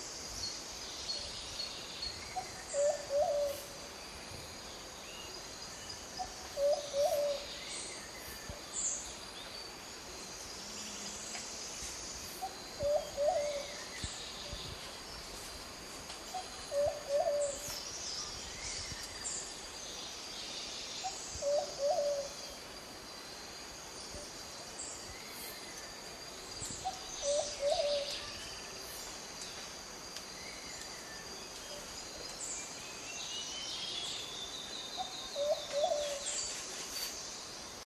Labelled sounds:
Plumbeous Pigeon (Patagioenas plumbea)
- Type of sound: song